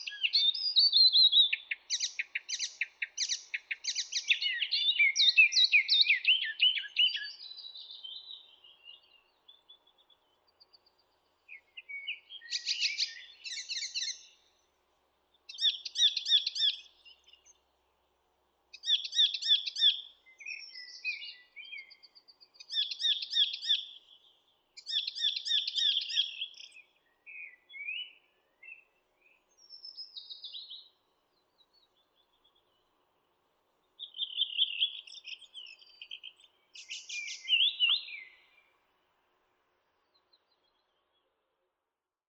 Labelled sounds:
Icterine Warbler (Hippolais icterina)
- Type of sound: song